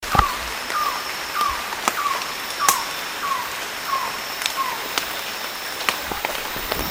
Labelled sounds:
Red-naped Trogon (Harpactes kasumba)
- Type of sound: song
- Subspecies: impavidus
- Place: Sabah; Danum Valley Conservation Area, Malaysia
- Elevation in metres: 550
- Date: 2018-02-26 10:30
- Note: during rain